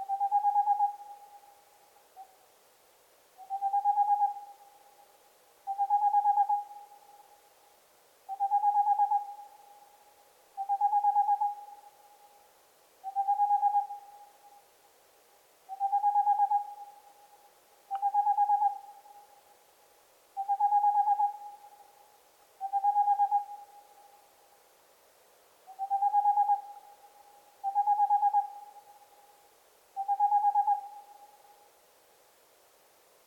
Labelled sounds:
Boreal Owl (Aegolius funereus)
- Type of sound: song